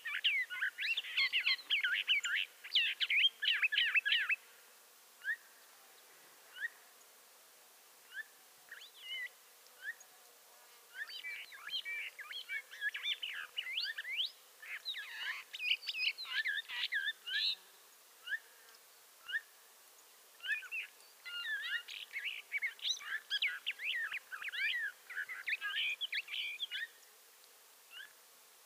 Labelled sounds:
Grey Thrasher (Toxostoma cinereum)
- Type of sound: song